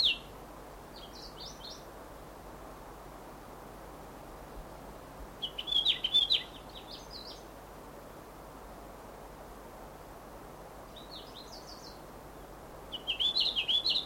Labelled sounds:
Bianchi's Warbler (Phylloscopus valentini)
- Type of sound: song